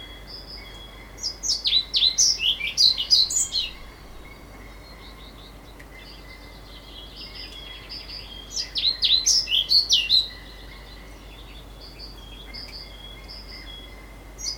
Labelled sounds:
European Pied Flycatcher (Ficedula hypoleuca)
- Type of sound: song